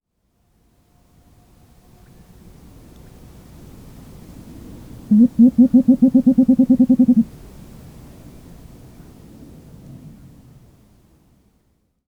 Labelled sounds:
Plumbeous Rail (Pardirallus sanguinolentus)
- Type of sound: call
- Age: adult
- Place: Tranque La Cadellada, Batuco, Región Metropolitana, Chile
- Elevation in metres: 480
- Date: 2023-06-25 08:30
- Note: ZOOM0011 - Piden Low Calls 3.wav